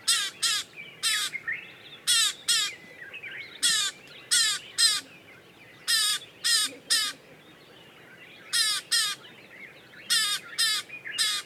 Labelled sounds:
Rattling Cisticola (Cisticola chiniana)
- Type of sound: call